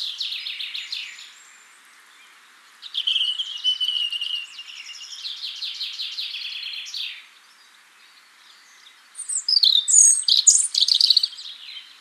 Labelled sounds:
European Robin (Erithacus rubecula)
- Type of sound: song